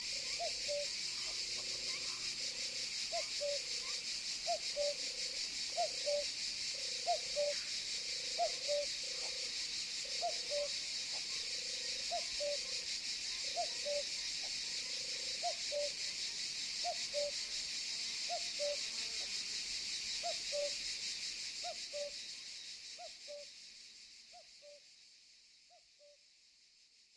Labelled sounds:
Common Cuckoo (Cuculus canorus)
- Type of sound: song
- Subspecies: canorus
- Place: La Capelière, Camargue, France
- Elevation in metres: 0
- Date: 2017-06-27 10:30